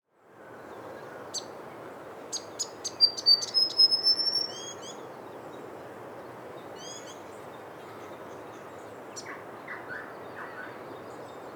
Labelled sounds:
Grey Fantail (Rhipidura albiscapa)
- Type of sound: call, song
- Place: Ansons Bay, Break O'Day Council, Tasmania, Australia
- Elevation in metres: 10
- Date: 2020-11-22 07:30